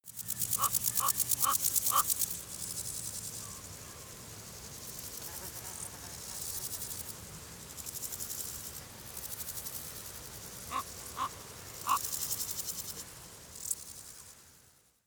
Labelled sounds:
Northern Raven (Corvus corax)
- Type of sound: flight call
- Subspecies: hispanus
- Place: Monton de Trigo, Segovia, Castilla y León, Spain
- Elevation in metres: 2000
- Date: 2017-07-14 15:30